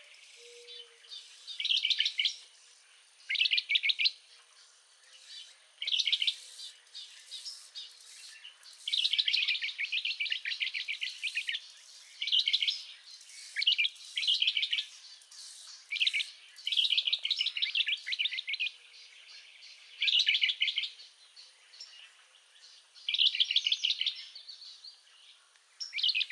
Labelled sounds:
Crissal Thrasher (Toxostoma crissale)
- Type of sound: call